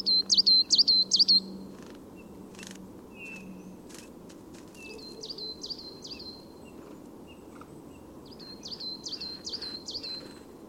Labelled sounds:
Coal Tit (Periparus ater)
- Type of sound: song